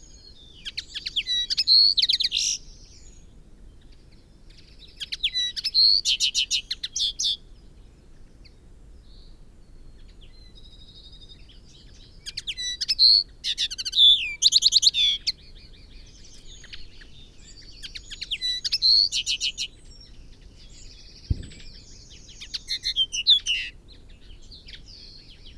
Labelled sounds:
Common Linnet (Linaria cannabina)